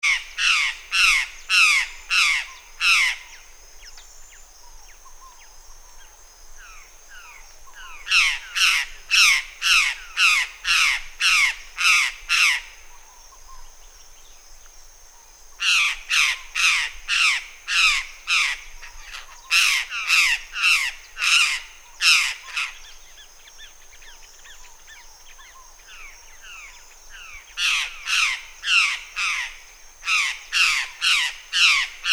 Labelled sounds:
Curl-crested Jay (Cyanocorax cristatellus)
- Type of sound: canto
- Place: Área 7 - Consultoria Terracal, Guadalupe-PI, Piauí, Brazil
- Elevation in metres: 135
- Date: 2015-03-22 07:10
- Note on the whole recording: remarks:4 Indivíduos; habitat:Cerrado/Caatinga; recorder:Sony PCM-M10; microphone:Sennheiser ME-066; volume setting:5.; weather:Nublado